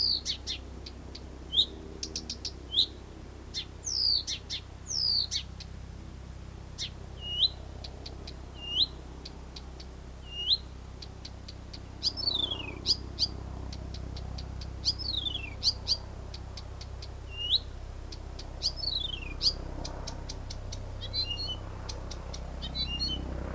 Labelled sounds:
Blyth's Reed Warbler (Acrocephalus dumetorum)
- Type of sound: song